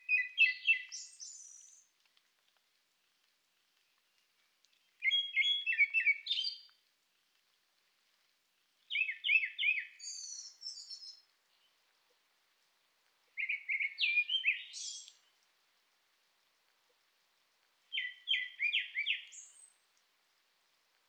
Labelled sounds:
Japanese Thrush (Turdus cardis)
- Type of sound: song